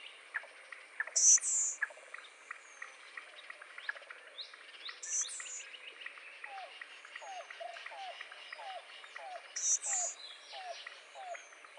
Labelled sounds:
Yellow-billed Cuckoo (Coccyzus americanus)